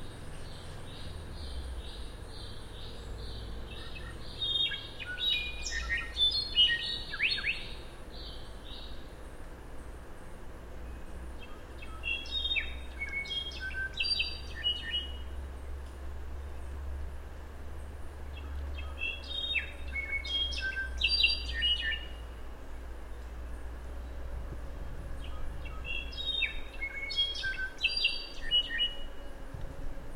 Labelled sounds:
Slate-colored Solitaire (Myadestes unicolor)
- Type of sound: song